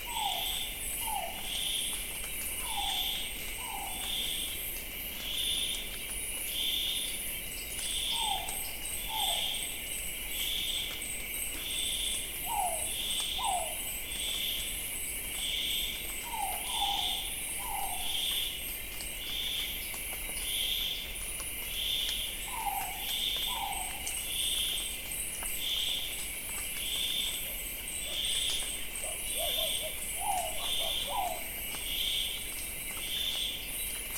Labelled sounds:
Papuan Boobook (Ninox theomacha)
- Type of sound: song